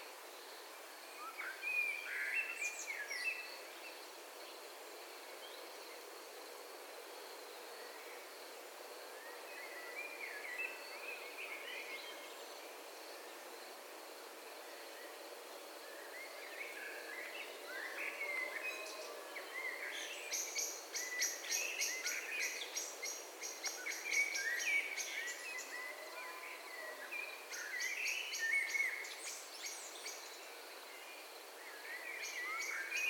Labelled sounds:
Common Blackbird (Turdus merula)